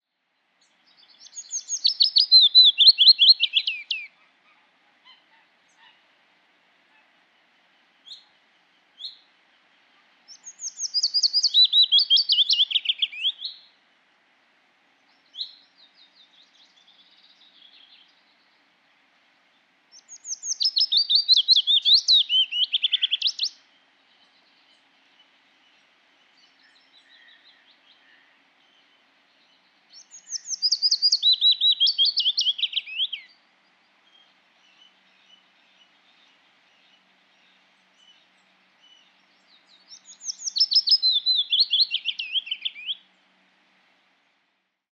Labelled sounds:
Willow Warbler (Phylloscopus trochilus)
- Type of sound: song
- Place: Bådahällan, Umeå Municipality, Västerbotten County, Sweden
- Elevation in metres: 0
- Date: 2023-05-19 07:00